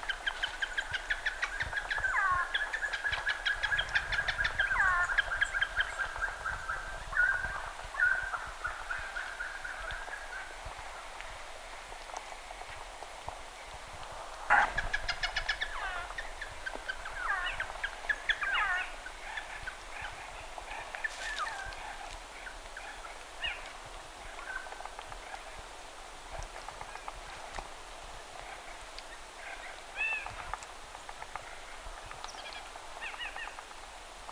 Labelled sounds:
Mountain Quail (Oreortyx pictus)
- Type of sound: song